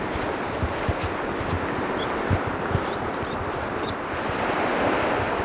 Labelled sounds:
European Rock Pipit (Anthus petrosus)
- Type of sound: alarm call, call
- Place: Siabost, Na h-Eileanan an Iar, Scotland, United Kingdom
- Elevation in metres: 0
- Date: 2023-11-24 14:00